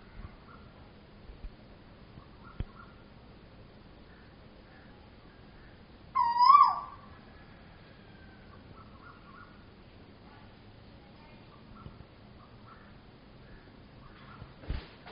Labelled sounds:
Asian Koel (Eudynamys scolopaceus)
- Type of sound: call